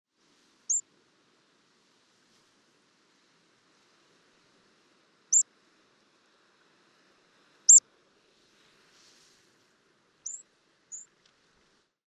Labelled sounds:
European Rock Pipit (Anthus petrosus)
- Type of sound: flight call
- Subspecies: littoralis
- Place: Zatoka Gdańska, Poland
- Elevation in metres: 0
- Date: 2020-01-26 14:00